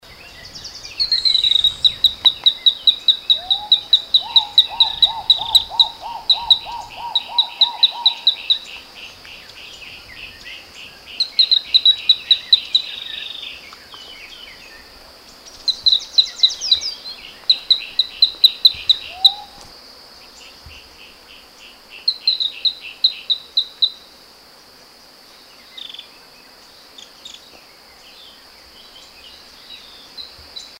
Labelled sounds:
Grey Apalis (Apalis cinerea)
- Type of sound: song
- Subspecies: cinerea
- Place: Kilum Ijim Protected Area, Lake Oku, Cameroon
- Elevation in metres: 2300
- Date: 2012-04-04